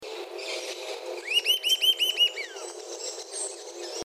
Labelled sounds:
Sibilant Sirystes (Sirystes sibilator)
- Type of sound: call
- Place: Sao Jose dos Campos, state of Sao Paulo, Brazil
- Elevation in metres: 700
- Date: 2011-06-22 10:30